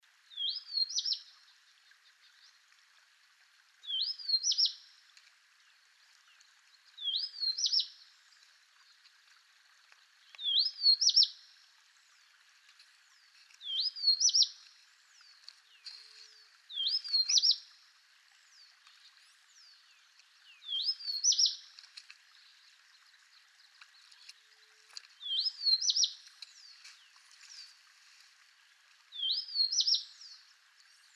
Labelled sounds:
Happy Wren (Pheugopedius felix)
- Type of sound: song
- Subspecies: sonorae
- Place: Arroyo Mentidero y Rio Cuchujaqui, Sonora, Mexico
- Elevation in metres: 200
- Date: 2018-07-24 07:09